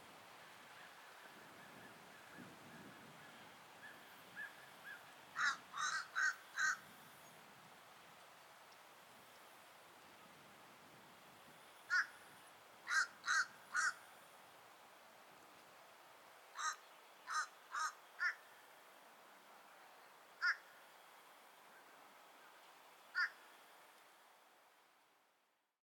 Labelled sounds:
Fish Crow (Corvus ossifragus)